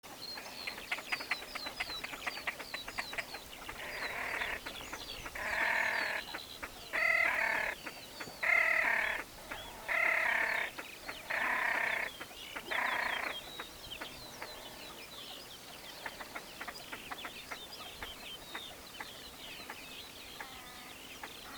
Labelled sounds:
Great Crested Grebe (Podiceps cristatus)
- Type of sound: call, song
- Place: Abzelilovskiy rayon, Respublika Bashkortostan, Russian Federation
- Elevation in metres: 400
- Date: 2016-05-06 06:30